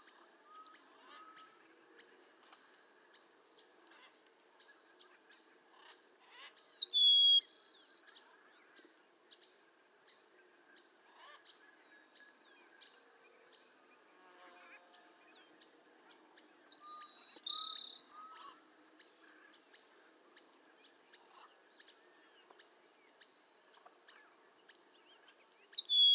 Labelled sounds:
Grassland Sparrow (Ammodramus humeralis)
- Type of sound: song